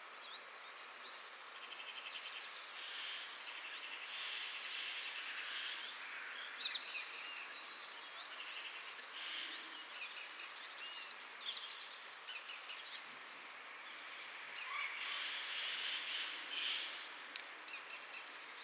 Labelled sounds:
Common Chiffchaff (Phylloscopus collybita)